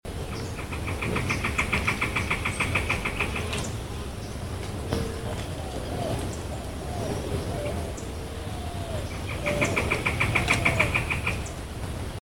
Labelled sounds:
Black-headed Trogon (Trogon melanocephalus)
- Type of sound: song
- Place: Parque Deininger, La Libertad, El Salvador
- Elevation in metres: 130
- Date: 2014-02-01 14:30